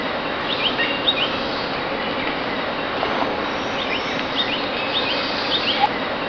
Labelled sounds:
White-winged Apalis (Apalis chariessa)
- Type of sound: song
- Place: Vikongwa camp and general area, Ndundulu, Udzungwa Mts, Tanzania
- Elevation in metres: 1575
- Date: 2018-11-04 15:34
- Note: Volume increase and a aggressive low pass filter applied using Audacity. Also, two stop-band filter used. Large feeding party with possible fore white.winged apalis present. Here a dingle bird